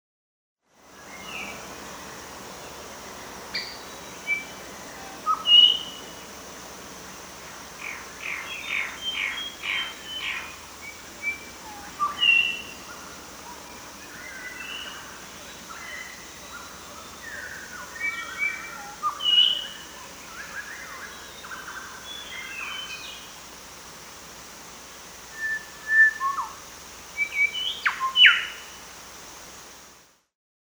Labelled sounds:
Sepik-Ramu Shrikethrush (Colluricincla tappenbecki)
- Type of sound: call, song
- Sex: male
- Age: adult
- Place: Ok Menga, North Fly, Western Province, Papua New Guinea
- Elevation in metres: 380
- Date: 1993-10-13 07:00
- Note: Call note is once at 3.5 secs